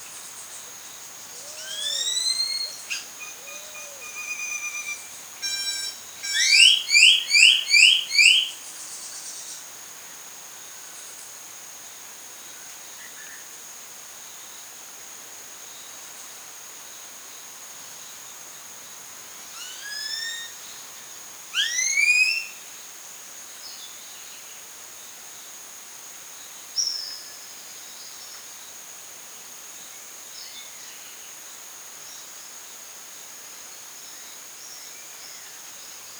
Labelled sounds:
Great-tailed Grackle (Quiscalus mexicanus)
- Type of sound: song